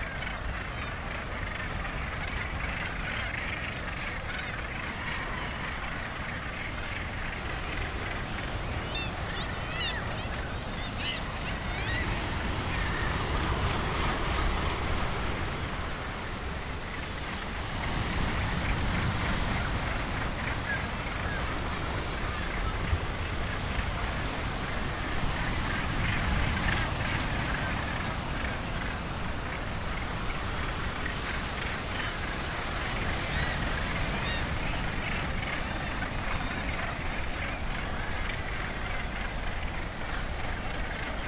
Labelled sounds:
Northern Gannet (Morus bassanus)